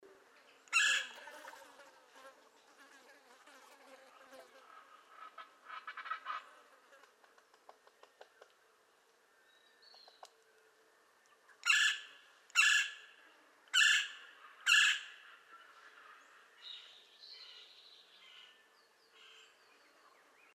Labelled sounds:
Gila Woodpecker (Melanerpes uropygialis)
- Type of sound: call
- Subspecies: uropygialis
- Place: Cañón Cieneguilla, Alamos, Sonora, MX, Mexico
- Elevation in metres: 400
- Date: 2018-05-14 07:54
- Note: calls from high in a fig tree; = M. u. fuscescens of other lists